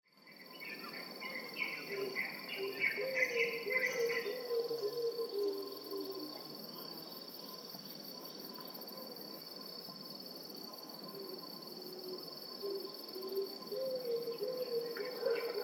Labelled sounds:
Western Bronze-naped Pigeon (Columba iriditorques)
- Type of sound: call, song
- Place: Buhoma, Bwindi Impenetrable Forest, Uganda
- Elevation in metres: 1500
- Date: 2015-03-01 10:09